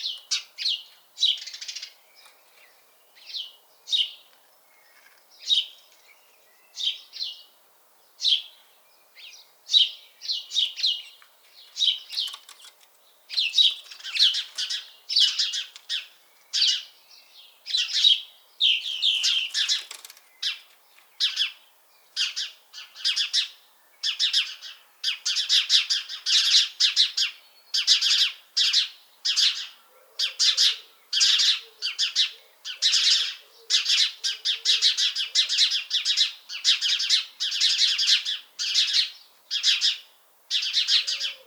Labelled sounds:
House Sparrow (Passer domesticus)
- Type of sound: song